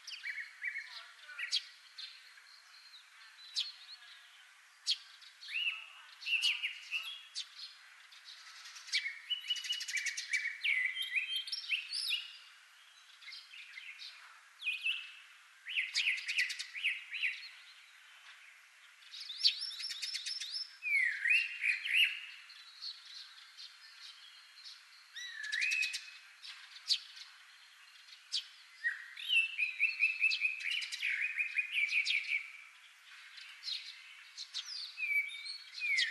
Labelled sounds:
Eurasian Tree Sparrow (Passer montanus)